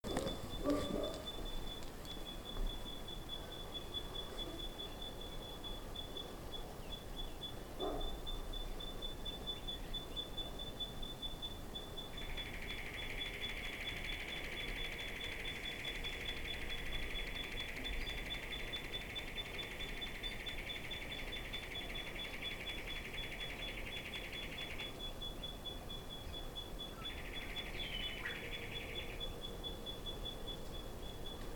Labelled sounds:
Eastern Spinebill (Acanthorhynchus tenuirostris)
- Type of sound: alarm call, wind chimes
- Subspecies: cairnsensis
- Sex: male
- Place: 218 Old Boonjie Road, Topaz, Tablelands Regional, Queensland, Australia
- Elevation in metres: 800
- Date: 2021-09-23 08:00
- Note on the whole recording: Sitting chipping continually for several minutes in a bush by the house, both this and the Lewin's were alarmed by something